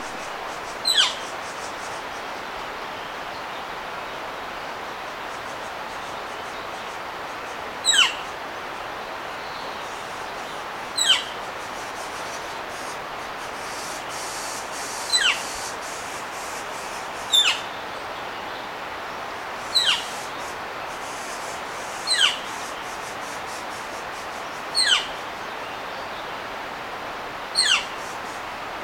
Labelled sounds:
Northern Flicker (Colaptes auratus)
- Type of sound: call
- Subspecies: cafer
- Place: Terraces Campground, Elko County, Nevada, United States
- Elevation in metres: 2600
- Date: 2016-06-29 07:30